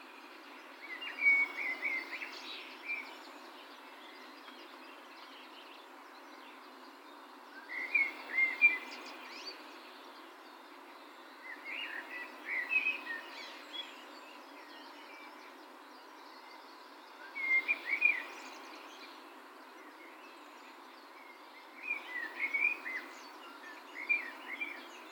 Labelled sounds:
Common Blackbird (Turdus merula)